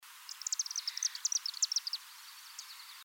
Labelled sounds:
Chimney Swift (Chaetura pelagica)
- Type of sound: call
- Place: Indian Springs Metropark, Oakland County, Michigan, United States
- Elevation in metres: 300
- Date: 2016-06-03 09:00